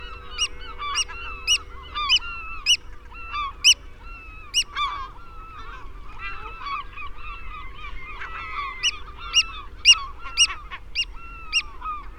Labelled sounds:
Eurasian Oystercatcher (Haematopus ostralegus)
- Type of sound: alarm call, call, flight call
- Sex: female, male
- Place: Suffolk Coastal District, Suffolk, England, United Kingdom
- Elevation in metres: 0
- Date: 2009-06-18 04:35